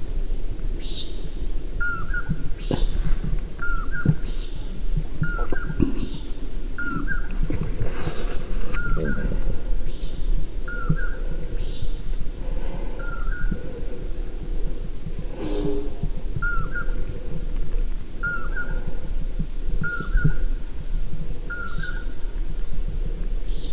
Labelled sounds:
Common Poorwill (Phalaenoptilus nuttallii)
- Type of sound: song